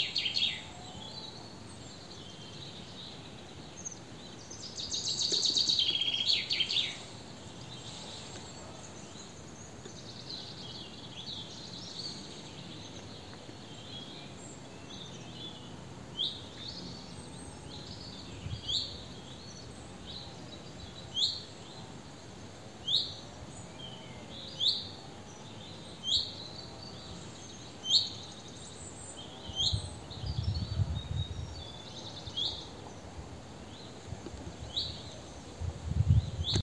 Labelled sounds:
Common Chaffinch (Fringilla coelebs)